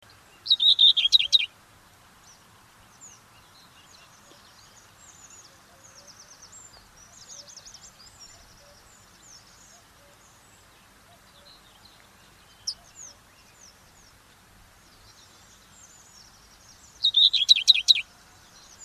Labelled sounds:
Common Whitethroat (Curruca communis)
- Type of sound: song
- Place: Donões, Montalegre, Vila Real, Portugal
- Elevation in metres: 950
- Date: 2019-06-15 08:20